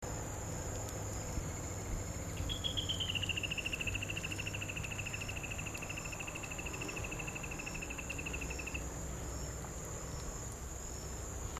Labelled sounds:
Russet-crowned Crake (Rufirallus viridis)
- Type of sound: Song
- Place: Sampaio, Tocantins State, Brazil
- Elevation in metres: 110
- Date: 2007-07-26 06:40